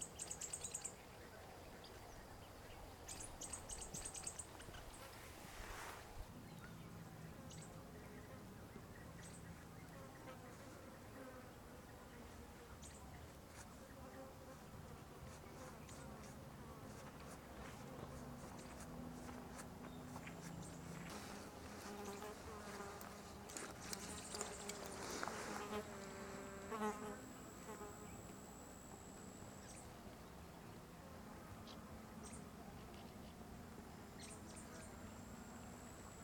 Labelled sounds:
Stripe-headed Sparrow (Peucaea ruficauda)
- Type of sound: song